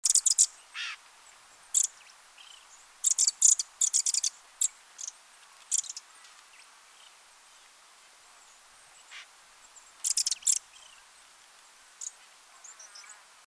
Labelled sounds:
Purple-backed Fairywren (Malurus assimilis)
- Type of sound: call
- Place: Lyndhurst, South Australia, Australia
- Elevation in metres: 130
- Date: 2015-10-26 08:12